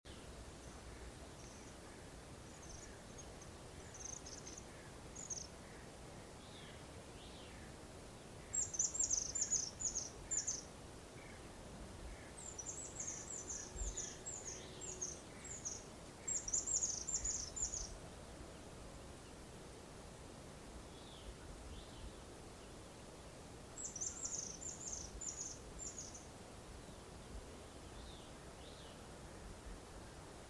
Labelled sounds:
Black-capped Tyrannulet (Phyllomyias nigrocapillus)
- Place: La Cristalina, Colombia
- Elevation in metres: 3100
- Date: 2002-02-21